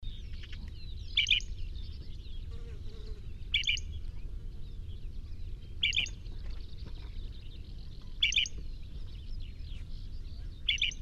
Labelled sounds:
Iberian Grey Shrike (Lanius meridionalis)
- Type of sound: song
- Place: Campo de Belchite (near Belchite), Zaragoza, Aragón, Spain
- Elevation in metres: 260
- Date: 2022-05-12 11:00